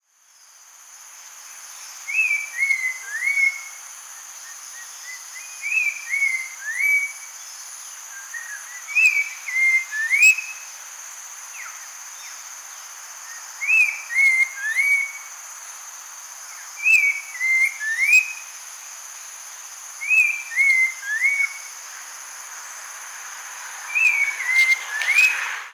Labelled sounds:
Abbott's Babbler (Malacocincla abbotti)
- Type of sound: song
- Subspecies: olivacea
- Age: adult
- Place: Mount Pleasant, Singapore
- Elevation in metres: 30
- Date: 2021-06-06 08:00